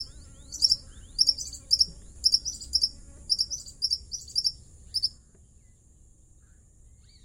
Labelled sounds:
Common Tody-Flycatcher (Todirostrum cinereum)
- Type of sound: song
- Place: Cosoleacaque, Veracruz, Mexico
- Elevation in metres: 10
- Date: 2016-08-18 08:30